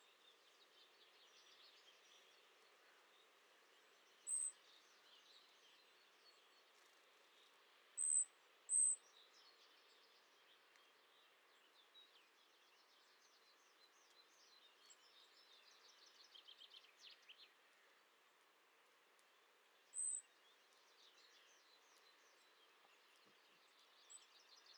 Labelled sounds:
Goldcrest (Regulus regulus)